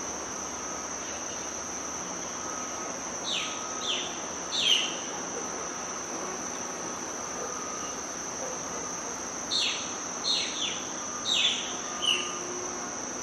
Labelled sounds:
Violaceous Jay (Cyanocorax violaceus)
- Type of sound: alarm call